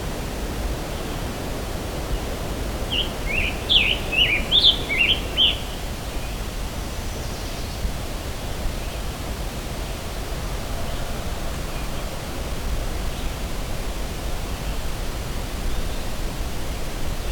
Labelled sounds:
Scarlet Tanager (Piranga olivacea)
- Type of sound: song